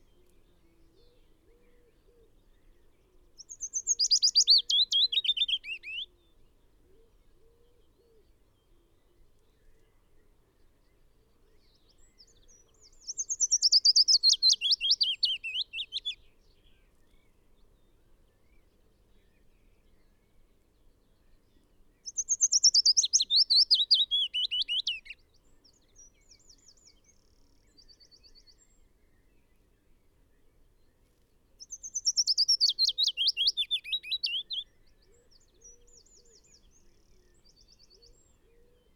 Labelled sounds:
Willow Warbler (Phylloscopus trochilus)
- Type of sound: song